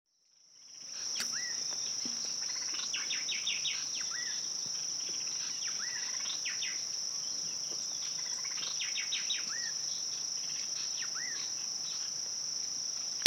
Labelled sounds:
Marsh Babbler (Pellorneum palustre)
- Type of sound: call
- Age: adult
- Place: Jia Grasslands, Roing, Arunachal Pradesh, India
- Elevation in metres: 190
- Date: 2020-11-24 7:32